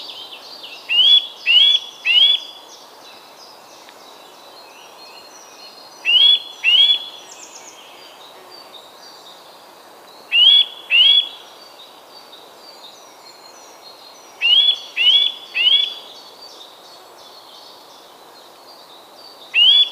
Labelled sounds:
Eurasian Nuthatch (Sitta europaea)
- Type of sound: song